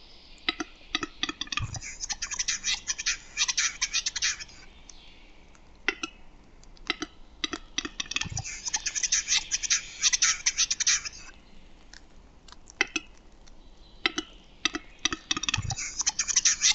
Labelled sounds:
Western Capercaillie (Tetrao urogallus)